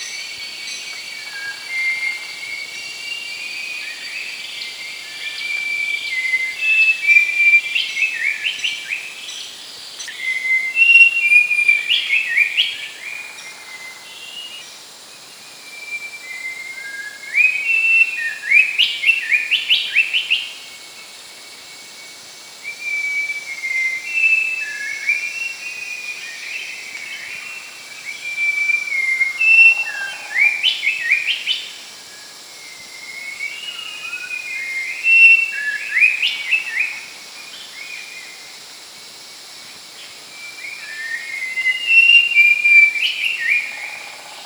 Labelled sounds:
Rufous-crowned Babbler (Malacopteron magnum)